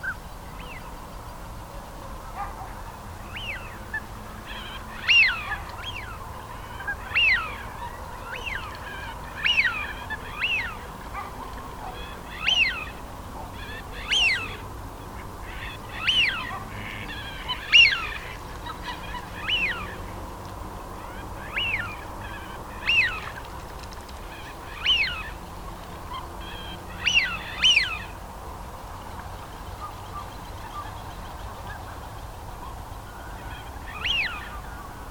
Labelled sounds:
Eurasian Wigeon (Mareca penelope)